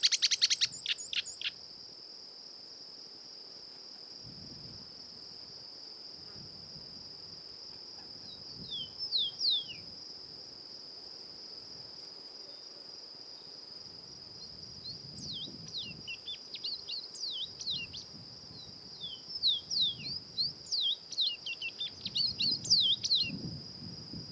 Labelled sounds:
Tropeiro Seedeater (Sporophila beltoni)